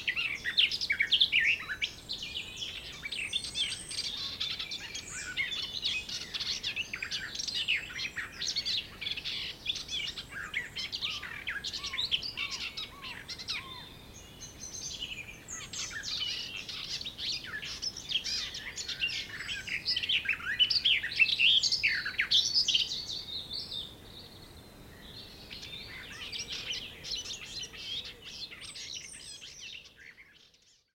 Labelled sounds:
Garden Warbler (Sylvia borin)
- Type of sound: song